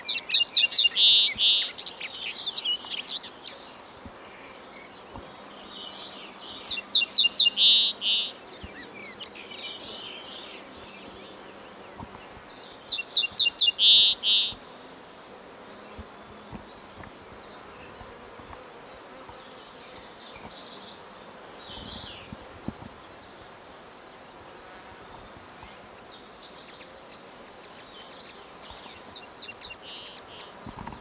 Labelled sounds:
Ortolan Bunting (Emberiza hortulana)
- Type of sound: song
- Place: Şahbuz, Nakhchivan Autonomous Republic, Azerbaijan
- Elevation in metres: 2300
- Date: 2017-06-09 13:00
- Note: Territorial male in song